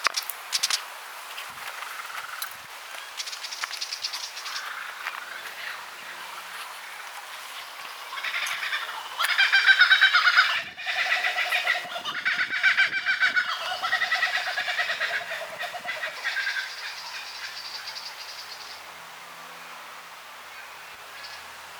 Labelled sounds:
Laughing Kookaburra (Dacelo novaeguineae)
- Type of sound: call
- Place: Victoria Park, Town of Victoria Park, Western Australia, Australia
- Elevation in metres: 20
- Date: 2018-12-06 14:30
- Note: Single individual on ground and then calling when mobbed by two other birds, and then flying off